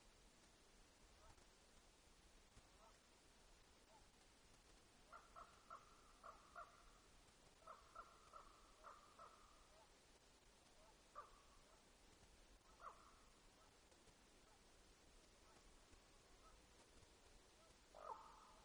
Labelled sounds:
Northern Raven (Corvus corax)
- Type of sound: call
- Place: Florence Creek Lake, Alaska, United States
- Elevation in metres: 255
- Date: 2018-06-11